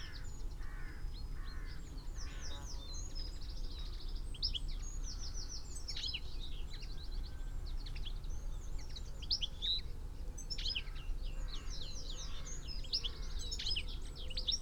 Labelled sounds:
European Goldfinch (Carduelis carduelis)